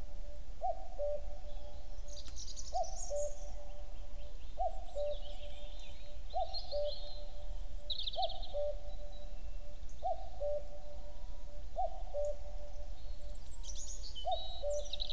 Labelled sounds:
Common Cuckoo (Cuculus canorus)
- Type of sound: song